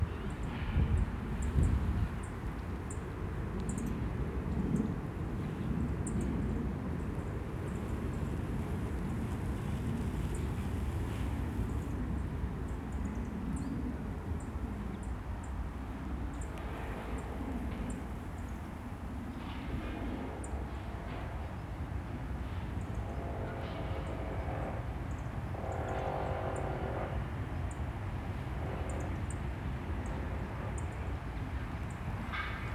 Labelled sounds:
Yellow-throated Bunting (Emberiza elegans)
- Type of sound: call
- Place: Siping Botanical Garden, Siping, Jilin, China
- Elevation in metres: 200
- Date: 2023-04-13 08:00